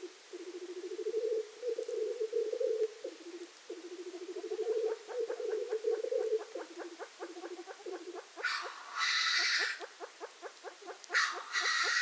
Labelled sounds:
Black Grouse (Lyrurus tetrix)